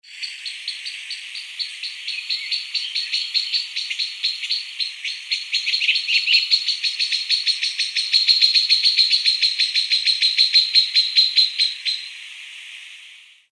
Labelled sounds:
Plain-winged Woodcreeper (Dendrocincla turdina)
- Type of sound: song
- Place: Reserva Tapyta, Caazapa, Paraguay
- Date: 2001-08-01